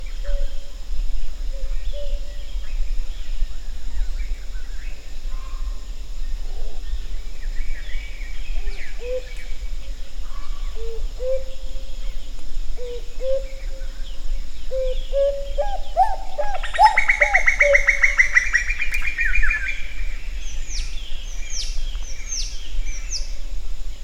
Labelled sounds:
African Cuckoo (Cuculus gularis)
- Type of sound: call, song
- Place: Likuyu Sekamaganga, Tanzania
- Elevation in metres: 830
- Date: 2014-10-26 07:30
- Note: Selected portion of a longer cut demonstrating the territorial/confrontational call of this species. There were a total of four birds in the canopy on the Likuyu Sekamaganga Institute campus. They were calling normally, but when one approached the position of another, it would call loudly with this excited and strident call that I am assuming to be some sort of territorial or confrontational call to warn off approaching birds. This was sometimes given in flight by one or the other bird as well